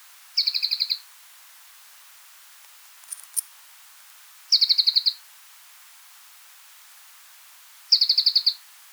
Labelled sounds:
Silvery-fronted Tapaculo (Scytalopus argentifrons)
- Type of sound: alarm call
- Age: adult
- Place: Copey (near Copey District), Dota, San José Province, Costa Rica
- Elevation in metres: 3000
- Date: 2023-12-02 15:30